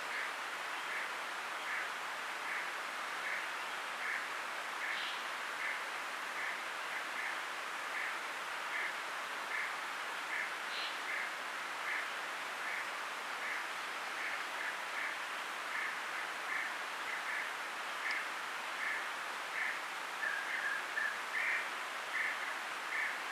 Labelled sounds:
Tawny-breasted Tinamou (Nothocercus julius)
- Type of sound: Song